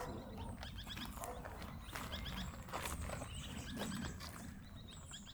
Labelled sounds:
Spix's Spinetail (Synallaxis spixi)
- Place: Campos do Jordão, Campos do Jordão, São Paulo, Brazil
- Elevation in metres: 1700
- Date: 2021-01-05 16:30